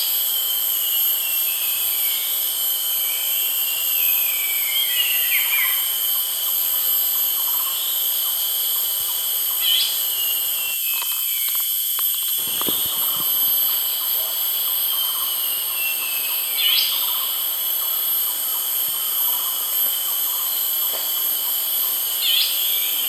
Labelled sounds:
Finsch's Bulbul (Iole finschii)
- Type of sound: song